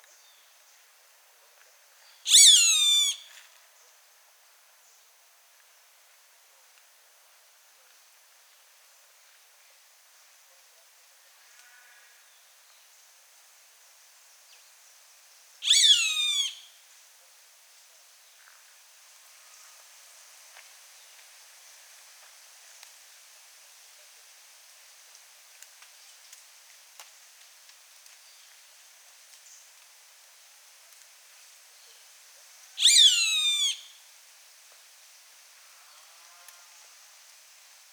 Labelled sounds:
Roadside Hawk (Rupornis magnirostris)
- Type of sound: call
- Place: Campamento La Jungla, Catemaco, Veracruz, Mexico
- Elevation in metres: 360
- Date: 2021-01-10 07:00